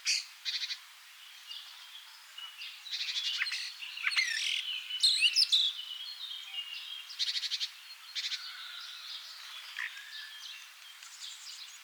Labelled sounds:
Common Starling (Sturnus vulgaris)
- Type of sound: song